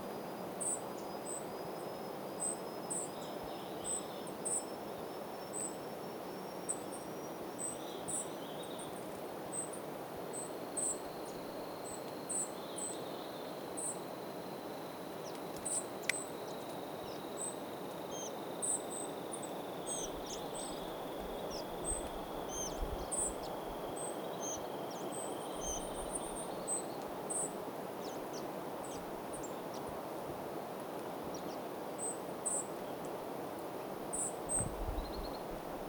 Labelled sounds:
Ferruginous Flycatcher (Muscicapa ferruginea)
- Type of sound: call